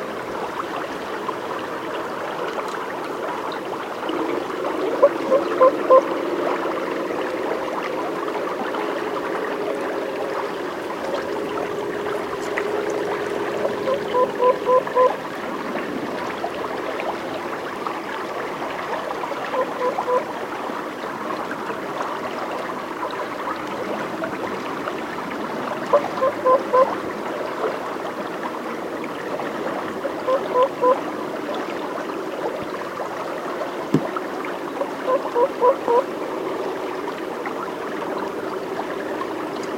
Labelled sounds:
Whooper Swan (Cygnus cygnus)
- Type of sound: call